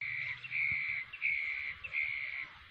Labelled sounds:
Northern Fiscal (Lanius humeralis)
- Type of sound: call
- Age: adult
- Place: Mandegee farm, oloitoktok, Kenya
- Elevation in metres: 1500
- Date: 2020-12-03 9:34